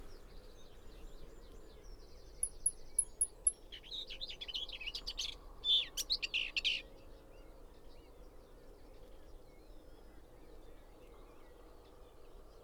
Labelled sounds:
Lesser Whitethroat (Curruca curruca)
- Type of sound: song
- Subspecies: curruca
- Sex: male
- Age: adult
- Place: Ryedale District (near Weaverthorpe), North Yorkshire, England, United Kingdom
- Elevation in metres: 90
- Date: 2022-04-29 06:10